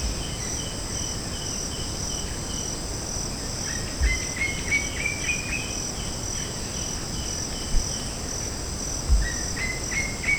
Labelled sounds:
Black Antbird (Cercomacroides serva)
- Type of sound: song